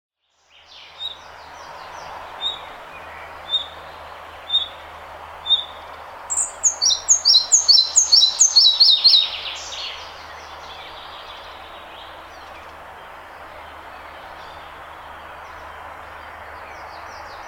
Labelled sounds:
Red-breasted Flycatcher (Ficedula parva)
- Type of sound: call, song
- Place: Suinonsalmi, Espoo, Uusimaa, Finland
- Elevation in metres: 10
- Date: 2014-05-31 17:00